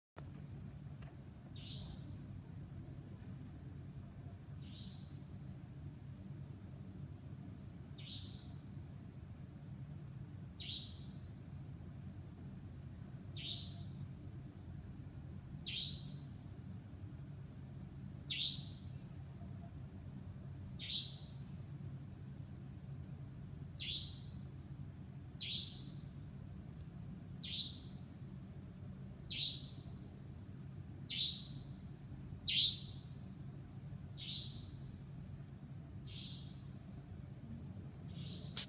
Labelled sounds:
Savanna Nightjar (Caprimulgus affinis)
- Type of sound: flight call
- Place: Díli, Díli, East Timor
- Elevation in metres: 0
- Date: 2015-04-07 20:30